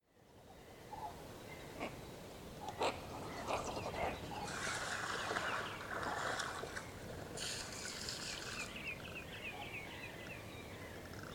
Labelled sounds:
Smew (Mergellus albellus)
- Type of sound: call, flight call, song
- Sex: female, male
- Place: Malå Municipality, Västerbottens län, Sweden
- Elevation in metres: 380
- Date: 2020-05-25 07:00
- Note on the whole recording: Male and female engaged in courtship. Excerpt from multiday unattanded recording with hidden microphones at a suitable breeding pond in the boreal forest